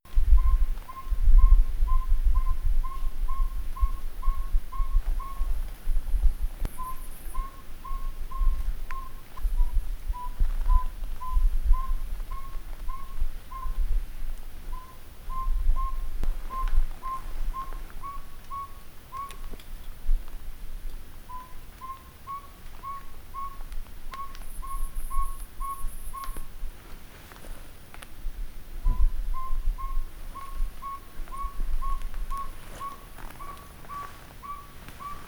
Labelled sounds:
Unspotted Saw-whet Owl (Aegolius ridgwayi)
- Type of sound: song
- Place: Volcan Baru National Park, Boquete, Chiriqui, Panama
- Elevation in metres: 2500
- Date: 2017-11-26 18:57
- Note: A pair approached in response to playback. This one sang from perches above us, but not very close to us. Recording was edited to delete human noises and normalized to -3 dB